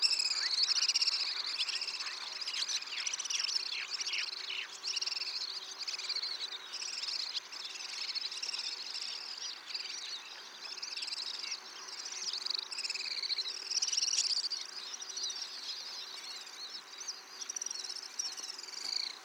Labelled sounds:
House Swift (Apus nipalensis)
- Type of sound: call
- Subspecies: nipalensis
- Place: Fish ponds near Mai Po Village, Yuen Long District, New Territories, China
- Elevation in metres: 5
- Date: 2012-02-11 17:00
- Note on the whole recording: About 100 birds foraging over commercial fish ponds. Normalised, 12dB HP filter at 1500Hz